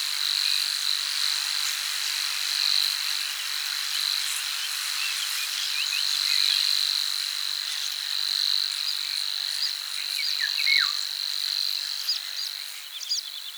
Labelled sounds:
Savi's Warbler (Locustella luscinioides)
- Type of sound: song